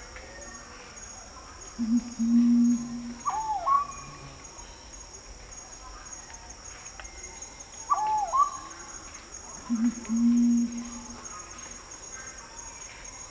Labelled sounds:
Pinon's Imperial Pigeon (Ducula pinon)
- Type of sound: song